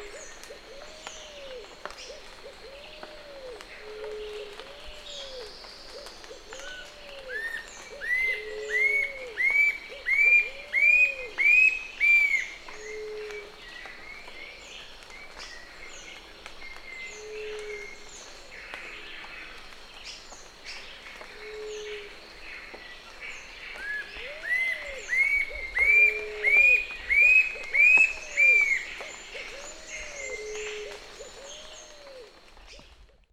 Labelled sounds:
Grey-hooded Attila (Attila rufus)